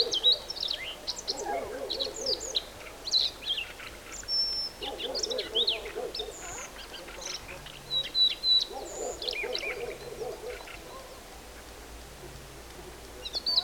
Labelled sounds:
Siberian Rubythroat (Calliope calliope)
- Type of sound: song